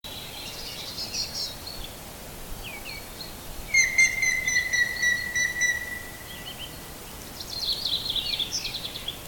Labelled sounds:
Grey-headed Woodpecker (Picus canus)
- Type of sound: song
- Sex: male
- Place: Toivakka, Central Finland, Finland
- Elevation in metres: 15
- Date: 2021-04-18 7:00